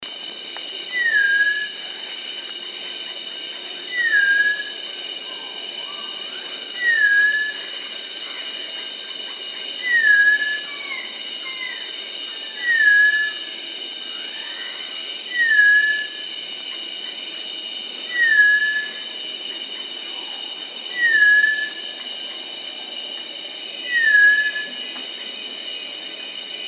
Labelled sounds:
Rufous-tailed Shama (Copsychus pyrropygus)
- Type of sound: call
- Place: Taman Negara, Pahang, Malaysia
- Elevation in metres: 750
- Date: 2014-03-23 10:06